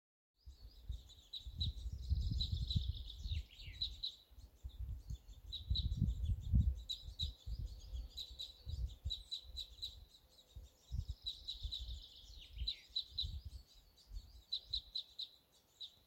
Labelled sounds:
Red Crossbill (Loxia curvirostra)
- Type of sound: alarm call, call
- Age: adult, juvenile
- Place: Casali del Manco, Province of Cosenza, Calabria, Italy
- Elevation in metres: 1700
- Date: 2022-05-18 10:29